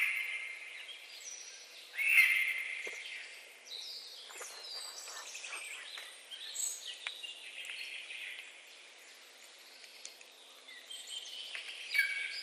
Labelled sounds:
Lesser Spotted Eagle (Clanga pomarina)
- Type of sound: call
- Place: Madonas novads, Vidzeme, Latvia
- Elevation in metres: 100
- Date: 2017-04-06 14:29
- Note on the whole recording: In the beginning male(?) calling while inspecting nest, female(?) in background. Male from nest and calling nearby. Recorded from webcam Lesser spotted eagle (Mazais erglis) 1, Madonas novads, Vidzeme, Latvia